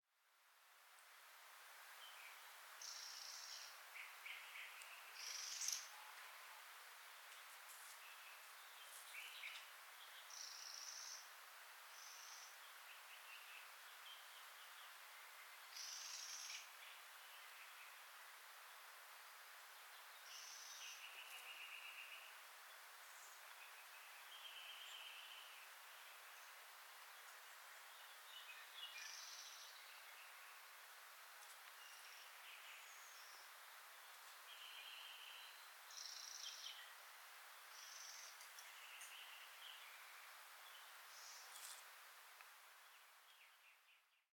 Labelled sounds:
Mistle Thrush (Turdus viscivorus)
- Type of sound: call
- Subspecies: bonapartei
- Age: adult
- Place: Sarytogay, Uygur District, Almaty Province, Kazakhstan
- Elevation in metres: 750
- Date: 2023-06-11 06:00